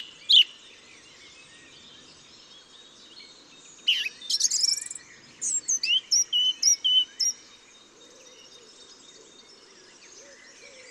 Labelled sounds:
Song Thrush (Turdus philomelos)
- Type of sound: song